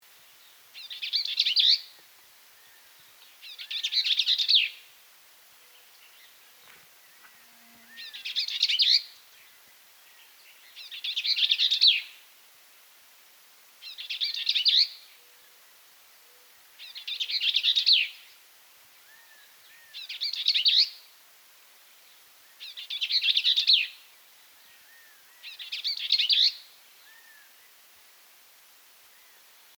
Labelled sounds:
Bell's Vireo (Vireo bellii)
- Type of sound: song
- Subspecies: arizonae
- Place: Cibola National Wildlife Refuge (near Cibola), La Paz County, Arizona, United States
- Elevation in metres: 70
- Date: 2020-04-17 06:30